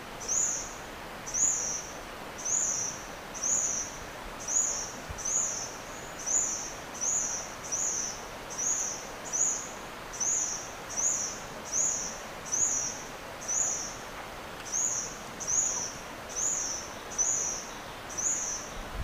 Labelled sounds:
Sao Tome Shorttail (Motacilla bocagii)
- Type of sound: song